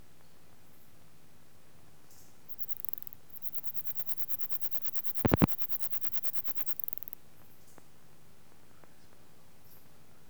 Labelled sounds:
Platycleis affinis
- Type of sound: calling song
- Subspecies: affinis
- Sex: male
- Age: adult
- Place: Cap Romarin bei Port-de-Nouvelle bei Sigean, France
- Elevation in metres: 10
- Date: 1980-09-27
- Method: studio recording
- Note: Filename: plaf8010_250.wav; light: position-detection lamp; tape no.: R80-6